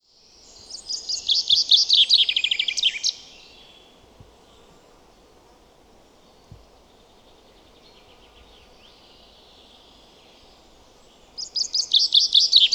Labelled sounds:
Common Chaffinch (Fringilla coelebs)
- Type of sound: song
- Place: Puilaurens, Aude, Occitanie, France
- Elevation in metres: 950
- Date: 2020-06-28 07:35